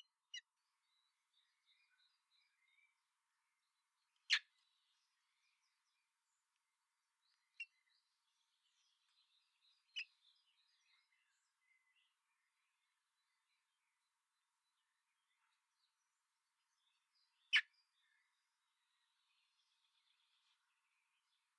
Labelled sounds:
Common Blackbird (Turdus merula)